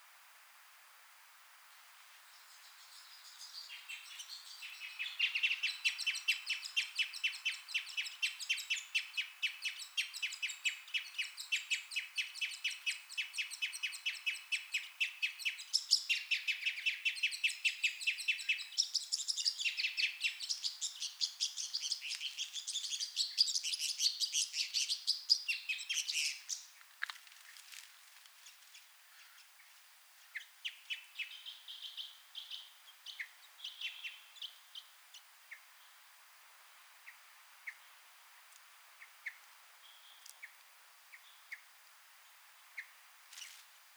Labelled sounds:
Red Crossbill (Loxia curvirostra)